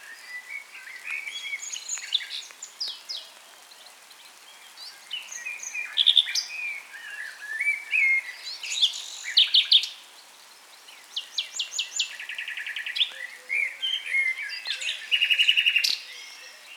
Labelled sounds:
Common Nightingale (Luscinia megarhynchos)
- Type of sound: song